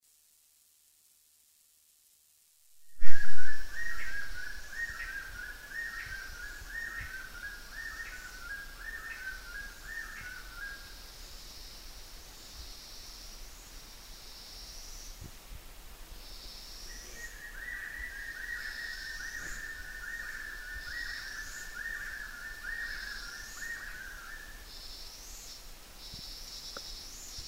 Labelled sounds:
Black-fronted Wood Quail (Odontophorus atrifrons)
- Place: Minca. Santa Marta., Colombia
- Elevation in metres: 1550
- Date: 2010-01-15 9:10